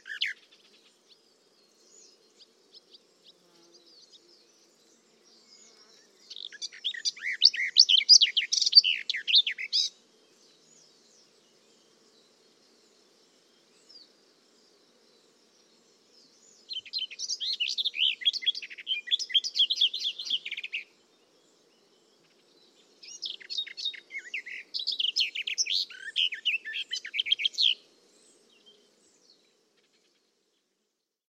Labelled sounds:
Garden Warbler (Sylvia borin)